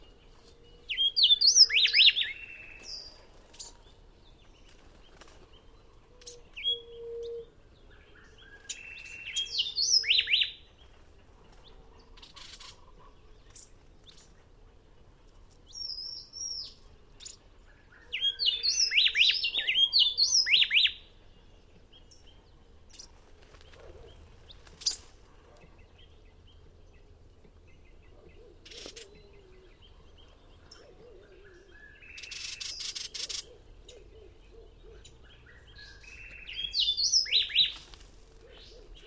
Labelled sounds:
Happy Wren (Pheugopedius felix)
- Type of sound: song
- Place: El ocotal, Comala, Colima, Mexico
- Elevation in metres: 1400
- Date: 2016-08-22 08:30
- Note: wildtronics mono amplified dr05 monopod. duet